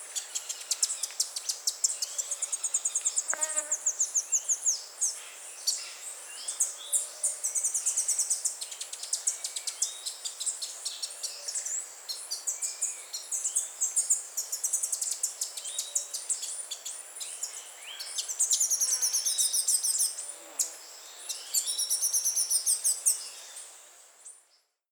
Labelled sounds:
Guira Tanager (Hemithraupis guira)
- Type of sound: song